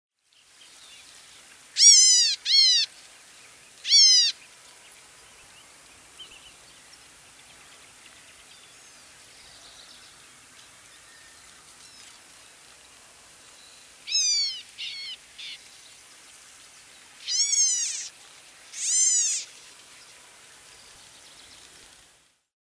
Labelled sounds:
California Gnatcatcher (Polioptila californica)
- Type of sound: call
- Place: Monument Rd and nearby trails, Tijuana River Valley, San Diego, California, United States
- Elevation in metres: 10
- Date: 2019-06-20 05:35